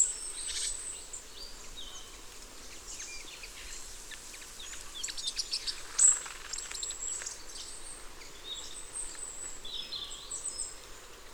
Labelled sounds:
Common Linnet (Linaria cannabina)
- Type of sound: song